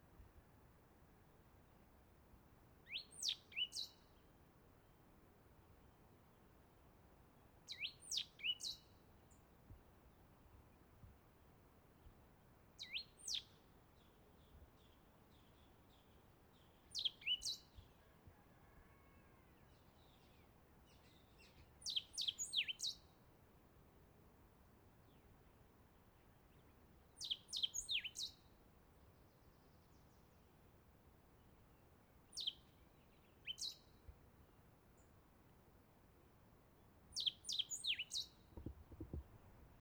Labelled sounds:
Rusty Sparrow (Aimophila rufescens)
- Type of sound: song